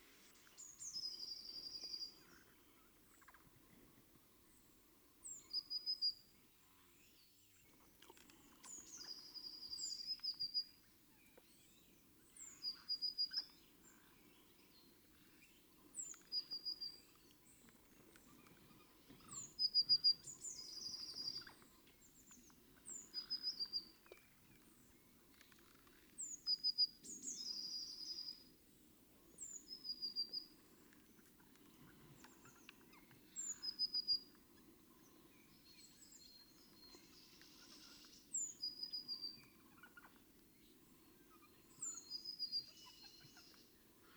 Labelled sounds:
Eurasian Blue Tit (Cyanistes caeruleus)
- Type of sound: song